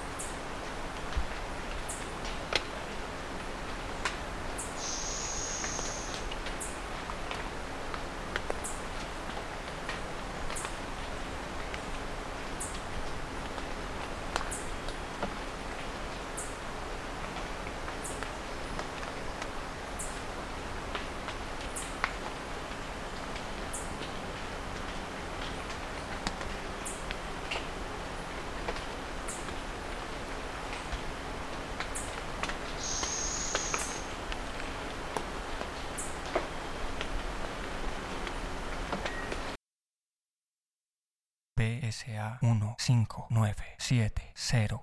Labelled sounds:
Tourmaline Sunangel (Heliangelus exortis)
- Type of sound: call